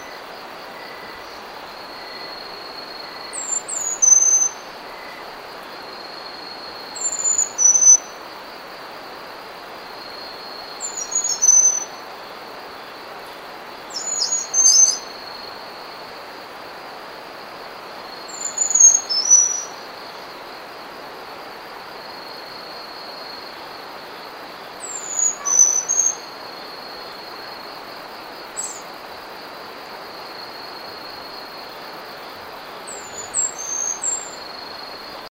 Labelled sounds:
Small Niltava (Niltava macgrigoriae)
- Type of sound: song